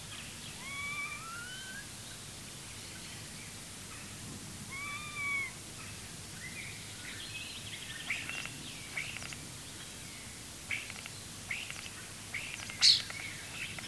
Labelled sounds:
Common Starling (Sturnus vulgaris)
- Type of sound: song